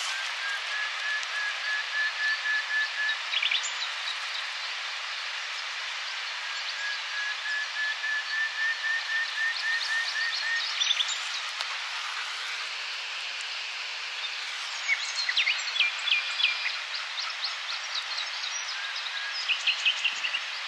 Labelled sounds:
Common Nightingale (Luscinia megarhynchos)
- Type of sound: song
- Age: adult
- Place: Fuentes de Ropel, Zamora, Castilla y León, Spain
- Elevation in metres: 700
- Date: 2023-05-17 09:30